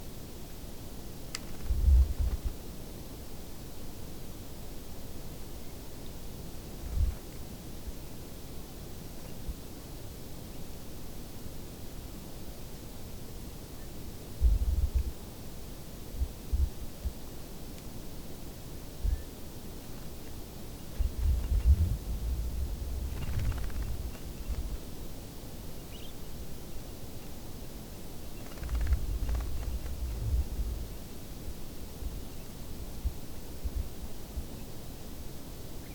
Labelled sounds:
Pine Grosbeak (Pinicola enucleator)
- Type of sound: call
- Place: Many Glacier GNP, Glacier County, Montana, United States
- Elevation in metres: 1500
- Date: 2016-12-16 15:13